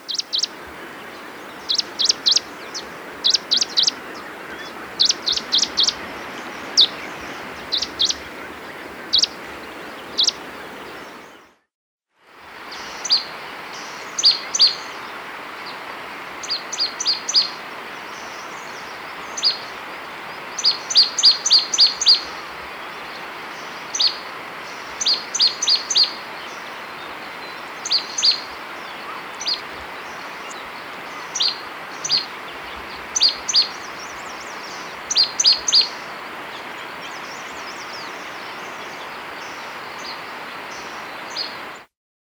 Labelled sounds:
Rufescent Prinia (Prinia rufescens)
- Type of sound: song